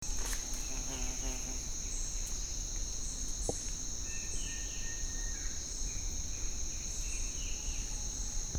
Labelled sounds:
Plain-winged Antshrike (Thamnophilus schistaceus)
- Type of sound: song
- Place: Reserva Biologica Colonso-Chalupas, Ecuador
- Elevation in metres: 750
- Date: 2016-05-17 10:30